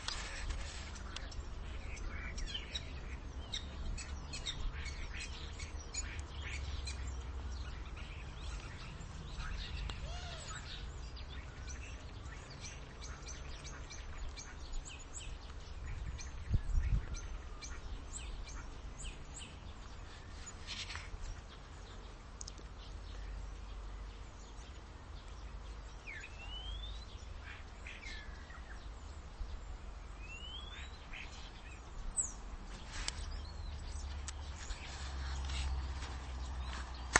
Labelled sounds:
Common Starling (Sturnus vulgaris)
- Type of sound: song
- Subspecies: vulgaris
- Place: Gmina Kęty (near Kęty), Powiat oświęcimski, Małopolskie, Poland
- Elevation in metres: 280
- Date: 2021-03-17 14:00